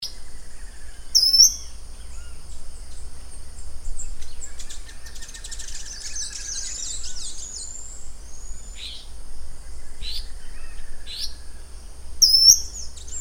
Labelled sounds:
Ochre-lored Flatbill (Tolmomyias flaviventris)
- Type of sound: song
- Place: Reserva Ecológica de Guapi Açu (REGUA), RJ, Brazil
- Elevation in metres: 30
- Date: 2014-08-18 08:53
- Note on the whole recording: Natural song from bird along Yellow Trail (meter marker 2400) in subcanopy of short-stature 12-15m trees near large wetland pond. A bit of handling noise toward the end